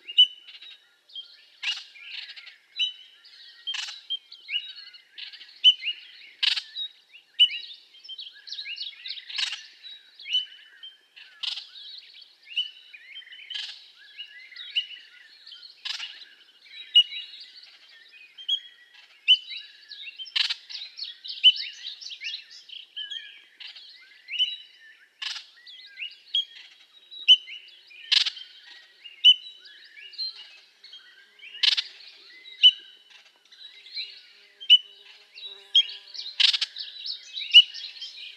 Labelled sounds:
Streak-backed Oriole (Icterus pustulatus)
- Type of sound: dawn song